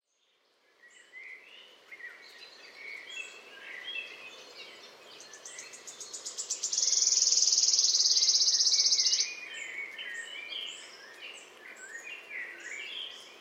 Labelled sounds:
Wood Warbler (Phylloscopus sibilatrix)
- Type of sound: song
- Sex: male
- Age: adult
- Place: Rosendals slott, brofästet, Sweden
- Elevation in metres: 20
- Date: 2021-06-06 09:00